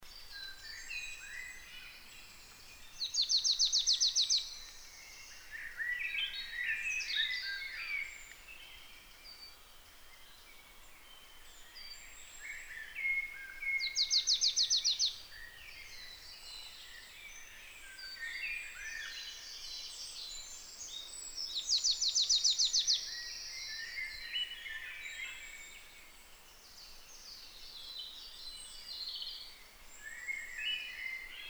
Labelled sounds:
Marsh Tit (Poecile palustris)
- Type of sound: song
- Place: Northaw, Herts, United Kingdom
- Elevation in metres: 120
- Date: 2016-05-02 07:01